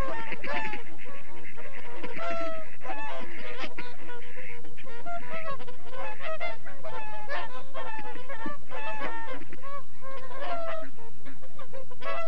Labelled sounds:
Whooper Swan (Cygnus cygnus)
- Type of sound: nocturnal flight call